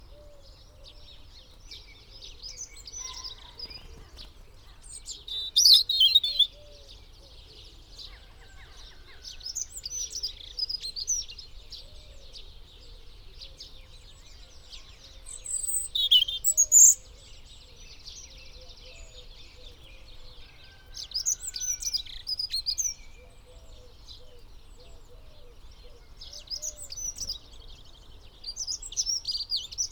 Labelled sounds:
Dunnock (Prunella modularis)
- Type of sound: song
- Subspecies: occidentalis
- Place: Ryedale District, (near Helperthorpe) North Yorkshire, England, United Kingdom
- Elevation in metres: 80
- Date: 2021-02-27 07:31